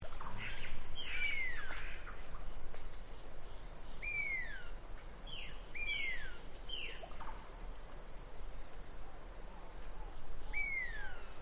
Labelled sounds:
Dusky-tailed Flatbill (Ramphotrigon fuscicauda)
- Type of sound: call
- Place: Manu Learning Center, Madre de Dios, Peru
- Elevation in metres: 500
- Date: 2011-06-22 16:10
- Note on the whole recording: From a Guadua bamboo patch 1 km from lodge grounds, in thick undergrowth